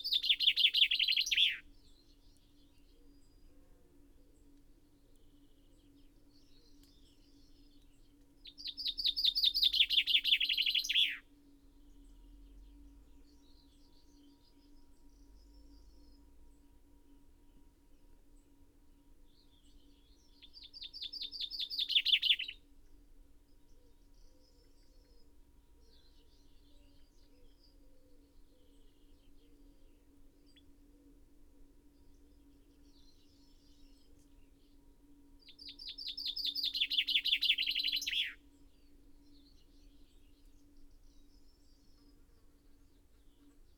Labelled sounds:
Common Chaffinch (Fringilla coelebs)
- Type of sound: song